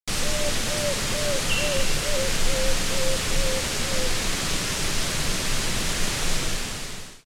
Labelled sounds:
Beautiful Fruit Dove (Ptilinopus pulchellus)
- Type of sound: song
- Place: Baia River, Western Province, Papua New Guinea
- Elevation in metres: 350
- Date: 2008-02-11 16:00